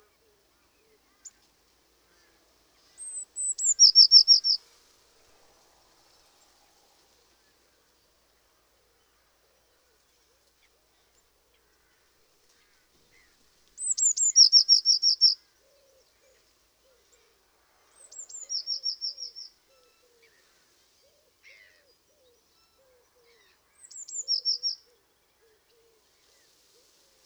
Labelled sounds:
Eurasian Blue Tit (Cyanistes caeruleus)
- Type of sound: song
- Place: Tacumshin Lake (East End), County Wexford, Ireland
- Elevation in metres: 0
- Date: 2024-04-28 07:00